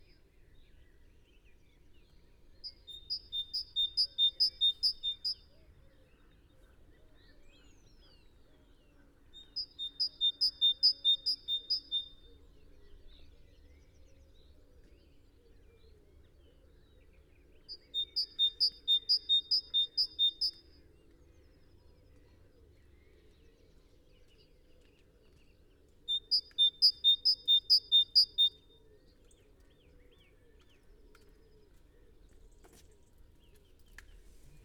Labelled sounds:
Great Tit (Parus major)
- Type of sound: song
- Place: Ryedale District (near Helperthorpe), North Yorkshire, England, United Kingdom
- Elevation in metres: 80
- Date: 2017-04-02 06:42